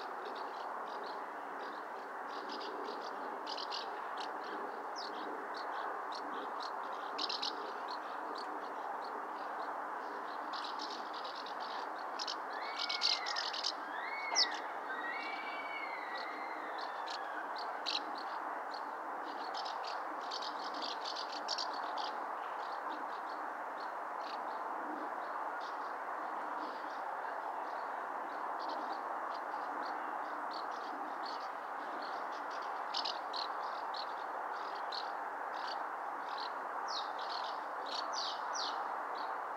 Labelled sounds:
Common House Martin (Delichon urbicum)
- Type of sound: flight call